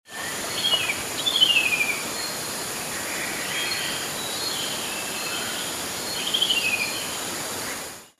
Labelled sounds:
White-throated Kingfisher (Halcyon smyrnensis)
- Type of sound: call
- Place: KSNP; Kuala Selangor, Selangor, Malaysia
- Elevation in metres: 10
- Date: 2015-12-29 09:30